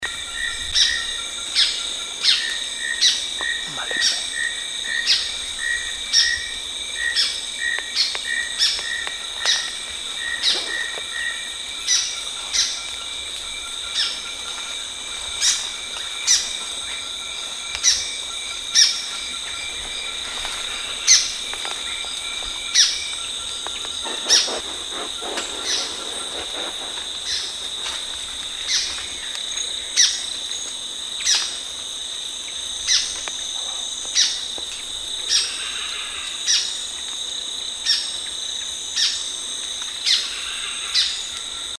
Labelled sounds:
Crested Malimbe (Malimbus malimbicus)
- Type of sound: call
- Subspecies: malimbicus
- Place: Korup National Park, Cameroon
- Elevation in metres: 100
- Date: 2012-03-30
- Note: Hornbill taking off during the recording